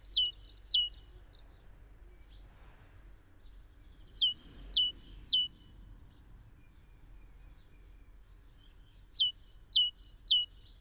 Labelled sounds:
Great Tit (Parus major)
- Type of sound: song